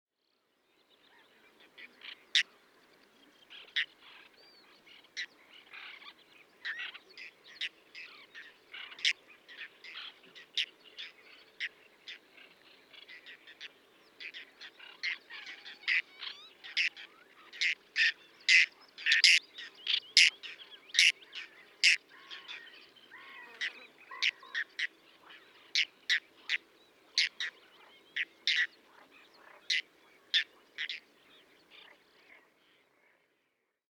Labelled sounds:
Whiskered Tern (Chlidonias hybrida)
- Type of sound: call
- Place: Biebrza National Park, Poland
- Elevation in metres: 110
- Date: 2016-05-10 10:34